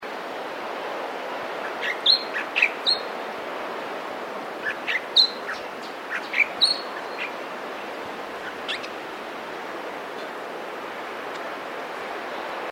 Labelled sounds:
Galapagos Mockingbird (Mimus parvulus)
- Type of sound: song
- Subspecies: parvulus
- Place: Puerto Ayora, Santa Cruz, Galapagos, Ecuador
- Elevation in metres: 10
- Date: 2008-07-26 17:20